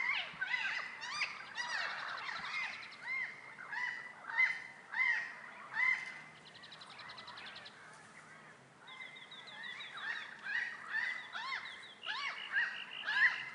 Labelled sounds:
Cuban Crow (Corvus nasicus)
- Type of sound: call